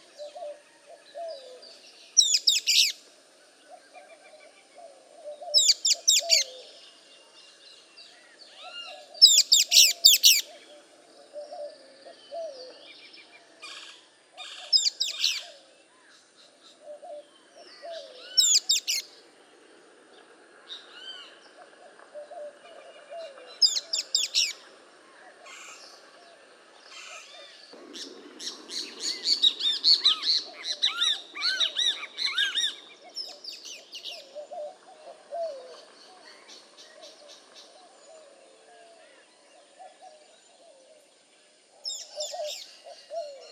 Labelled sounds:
Social Flycatcher (Myiozetetes similis)
- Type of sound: call